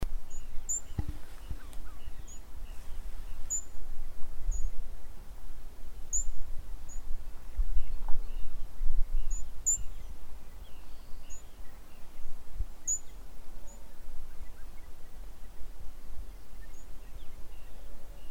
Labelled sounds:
Buffy Helmetcrest (Oxypogon stuebelii)
- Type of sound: call
- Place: Nevado del Ruiz, Colombia
- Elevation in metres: 4100
- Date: 2017-01-20 07:00